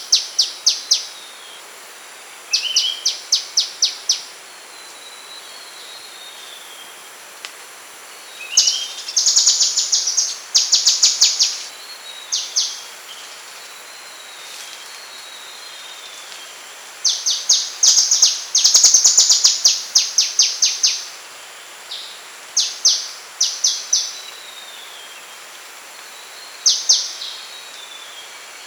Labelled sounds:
Purple-naped Sunbird (Kurochkinegramma hypogrammicum)
- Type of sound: call
- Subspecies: hypogrammicum
- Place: Langanan Waterfall Trail, Poring Hot Springs, Ranau, Sabah, Malaysia
- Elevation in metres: 800
- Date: 1982-11-25 10:40
- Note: One bird along trail near Kepungit Falls, high above the hotsprings